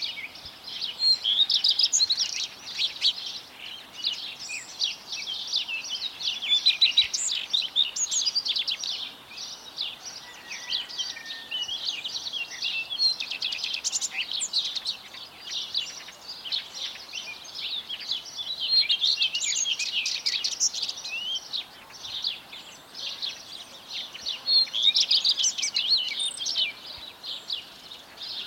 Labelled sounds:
Common Redstart (Phoenicurus phoenicurus)
- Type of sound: song